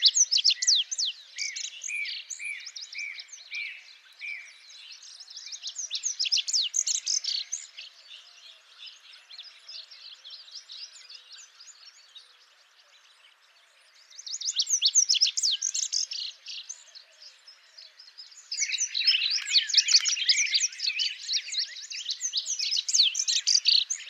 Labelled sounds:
Lazuli Bunting (Passerina amoena)